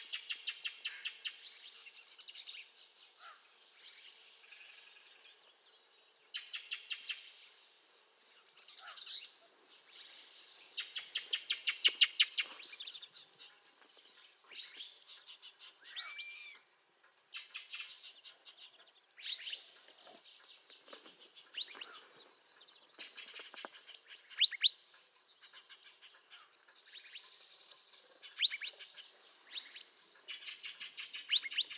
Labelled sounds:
Curve-billed Thrasher (Toxostoma curvirostre)
- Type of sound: call